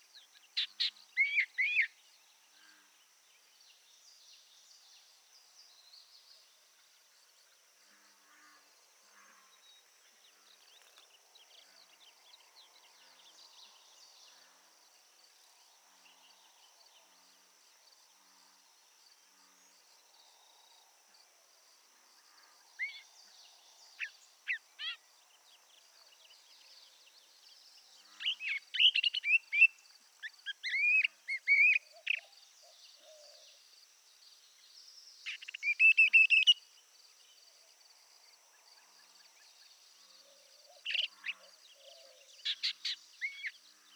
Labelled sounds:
Crissal Thrasher (Toxostoma crissale)